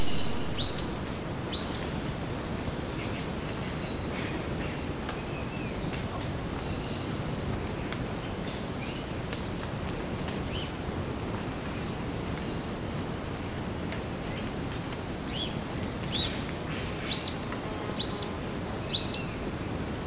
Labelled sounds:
Orange-eyed Flatbill (Tolmomyias traylori)
- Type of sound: song
- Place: Quebrada Shimigay, left bank of Rio Napo above the Sucusari, Loreto, Peru
- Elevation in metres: 100
- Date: 2014-10-10 09:30